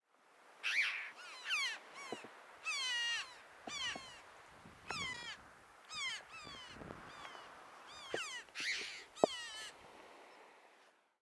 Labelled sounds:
Red-billed Chough (Pyrrhocorax pyrrhocorax)
- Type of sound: call
- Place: Melmore Head, Ireland
- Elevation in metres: 10
- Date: 2021-07-15 06:00